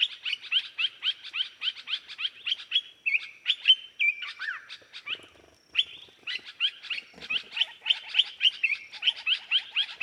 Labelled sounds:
Dark-capped Bulbul (Pycnonotus tricolor)
- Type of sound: call